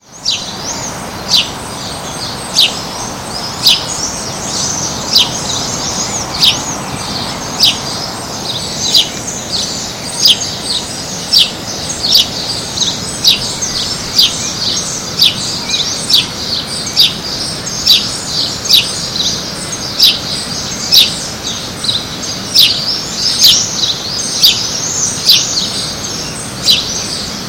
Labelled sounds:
House Sparrow (Passer domesticus)
- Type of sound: song
- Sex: male
- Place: Comandatuba Island, Una, Bahia, Brazil
- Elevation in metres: 0
- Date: 2013-01-24 08:00
- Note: Introduced species. Is a common species in the hotel area